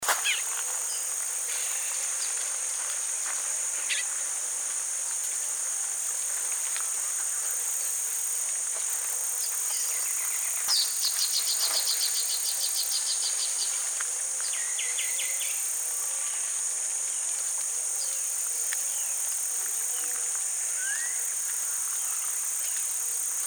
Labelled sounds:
Black-billed Seed Finch (Sporophila atrirostris)
- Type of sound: call
- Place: Rioja, San Martin, Peru
- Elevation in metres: 800
- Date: 2013-06-27 01:30
- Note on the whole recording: Calls from two males and a female that were actively chasing in grassy marsh with some scattered trees amid rice paddies and Mauritia palms. Passing cars edited out